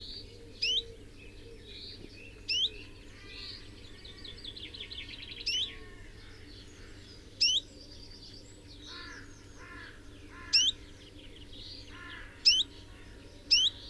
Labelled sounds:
Common Chiffchaff (Phylloscopus collybita)
- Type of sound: call
- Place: Ryedale District (near Helperthorpe), North Yorkshire, England, United Kingdom
- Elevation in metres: 80
- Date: 2017-05-27 05:01
- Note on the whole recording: Chiffchaff call ... not filtered ... parabolic ... background noise ... bird visiting nest site